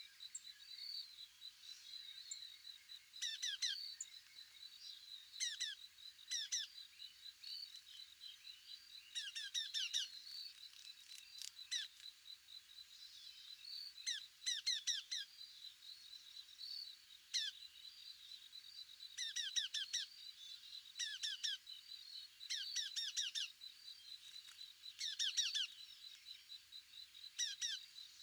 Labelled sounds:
Rufous-crowned Sparrow (Aimophila ruficeps)
- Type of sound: alarm call